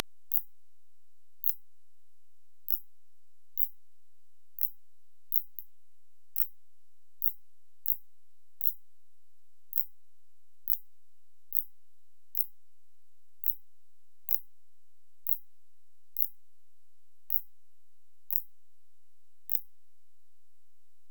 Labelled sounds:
Mediterranean Katydid (Phaneroptera nana)
- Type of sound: ? calling song
- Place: Baden-Württemberg, Heidelberg, 28 vii 2018, coll. Martina Heller, location:, Germany
- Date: 2019-08-07 20:11